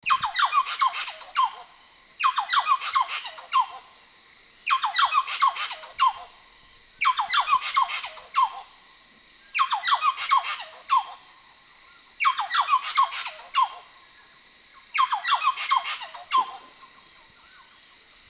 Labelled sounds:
Manus Friarbird (Philemon albitorques)
- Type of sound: song
- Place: Manus Island, Admiralty Islands, Bismarck Archipelago, Papua New Guinea
- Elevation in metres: 200
- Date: 2008-09-05 14:00